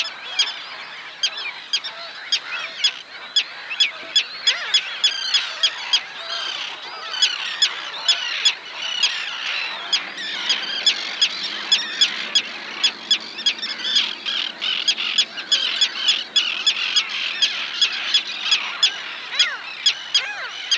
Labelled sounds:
Common Tern (Sterna hirundo)